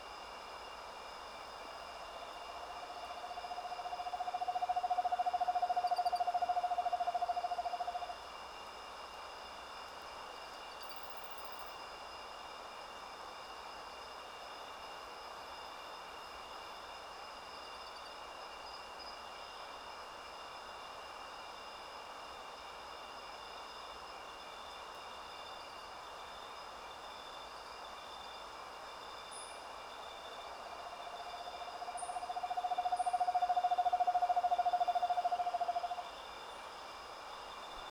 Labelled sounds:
Black-capped Screech Owl (Megascops atricapilla)
- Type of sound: song
- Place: Joinville, Santa Catarina, Brazil
- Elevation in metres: 110
- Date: 2017-08-25 18:00